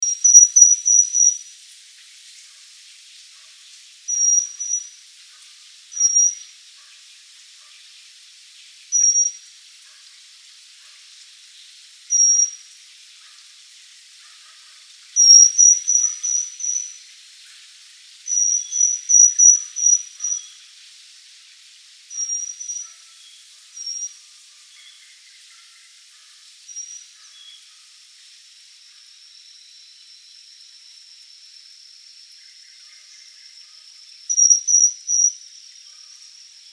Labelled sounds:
White-crowned Forktail (Enicurus leschenaulti)
- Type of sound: call
- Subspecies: leschenaulti
- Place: Pura Luhur Batukaru, Bali, Indonesia
- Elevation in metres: 850
- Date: 2017-08-26 15:33
- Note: "Javan Forktail"